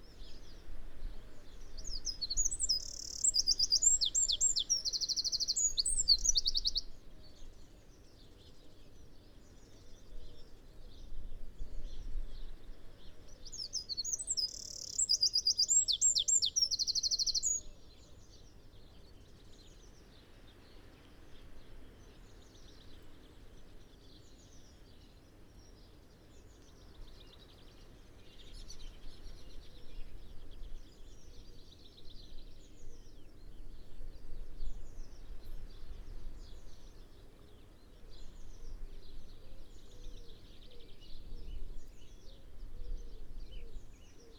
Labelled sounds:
Eurasian Wren (Troglodytes troglodytes)
- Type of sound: song